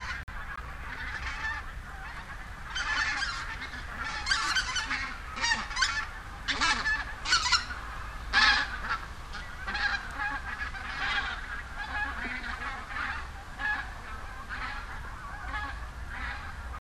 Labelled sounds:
Tundra Bean Goose (Anser serrirostris)
- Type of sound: flight call
- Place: Dahme-Heideseen (near Storkow), Brandenburg, Germany
- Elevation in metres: 40
- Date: 2014-10-25 08:40